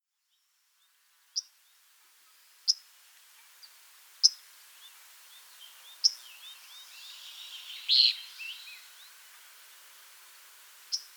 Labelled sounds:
Corn Bunting (Emberiza calandra)
- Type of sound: call
- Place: Campofontana, Selva di Progno, Verona, Veneto, Italy
- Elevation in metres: 1200
- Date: 2018-06-30 07:00